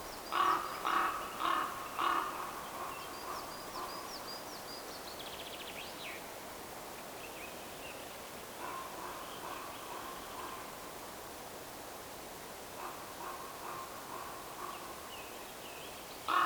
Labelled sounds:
Northern Raven (Corvus corax)
- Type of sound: call, flight call
- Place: Bellefontaine, Jura, Bourgogne-Franche-Comté, France
- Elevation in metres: 1100
- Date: 2021-04-23 07:00